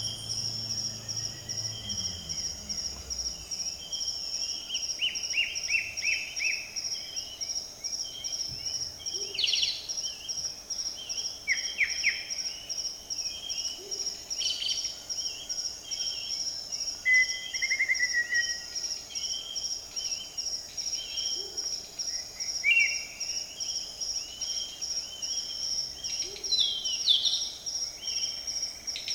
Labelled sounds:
Lawrence's Thrush (Turdus lawrencii)